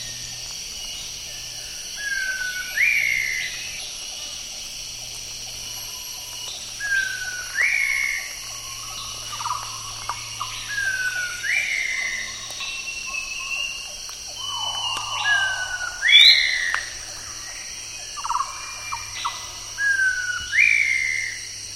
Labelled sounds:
Large Wren-Babbler (Turdinus macrodactylus)
- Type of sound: song
- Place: Taman Negara, Sungai Relau, Merapoh, Pahang, Malaysia
- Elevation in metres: 180
- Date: 2014-06-27 09:00